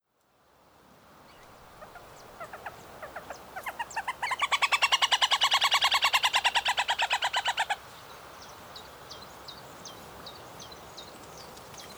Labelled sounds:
Little Grebe (Tachybaptus ruficollis)
- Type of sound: call
- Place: Sentina Natural Regional Reserve, San Benedetto del Tronto, AP, Italy
- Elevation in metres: 0
- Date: 2018-03-28 14:00
- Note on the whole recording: A breeding pair in the reed bed